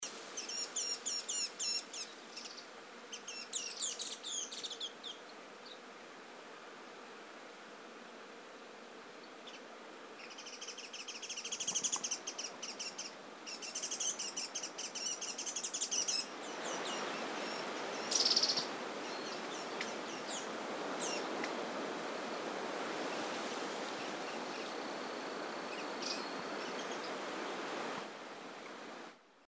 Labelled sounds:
Warbling White-eye (Zosterops japonicus)
- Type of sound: call
- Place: Waialua, Honolulu County, Hawaii, United States
- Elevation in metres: 550
- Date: 2017-01-18 06:10